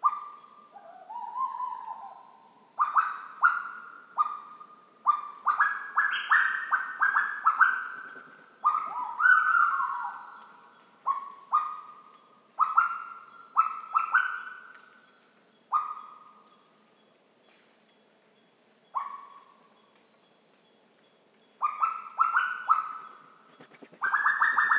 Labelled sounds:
Black-billed Koel (Eudynamys melanorhynchus)
- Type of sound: call